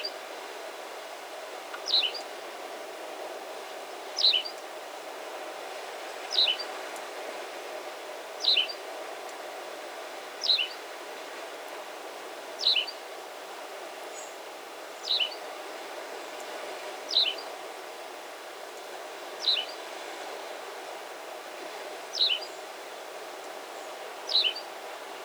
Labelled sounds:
Tawny Pipit (Anthus campestris)